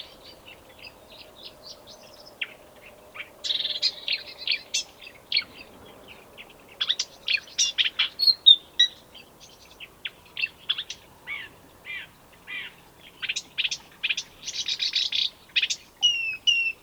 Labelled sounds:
Marsh Warbler (Acrocephalus palustris)
- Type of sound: song